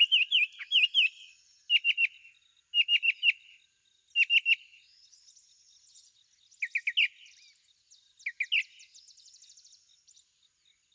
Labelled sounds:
Northern Mockingbird (Mimus polyglottos)
- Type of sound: song